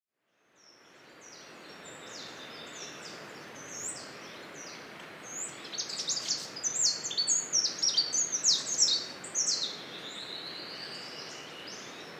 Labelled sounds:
Canary Flyrobin (Devioeca papuana)
- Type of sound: call, song
- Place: near Kumul Lodge, Enga province, Papua New Guinea
- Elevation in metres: 2600
- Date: 2012-09-19 08:00